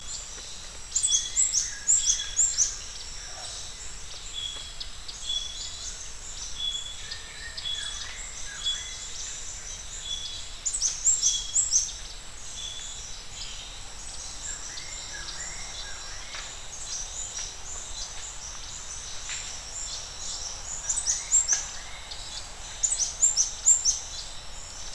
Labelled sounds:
White-bellied Emerald (Chlorestes candida)
- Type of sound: song
- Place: La Jungla, Los Tuxtlas, Vera Cruz, Mexico
- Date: 2003-04-05 18:00
- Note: ID certainty 90%. (Archiv. tape 161 side A track 16 seq. A)